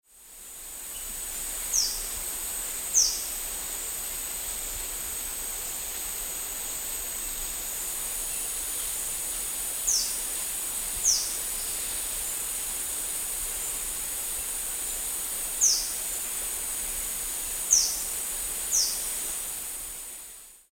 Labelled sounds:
Slate-throated Gnatcatcher (Polioptila schistaceigula)
- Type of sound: call
- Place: Esmeraldas: Agua Blanca, Río Chimbagal, Ecuador
- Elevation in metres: 100
- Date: 2001-05-23